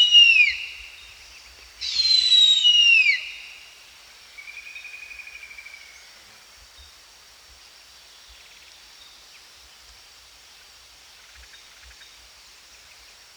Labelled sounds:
Harpy Eagle (Harpia harpyja)
- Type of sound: song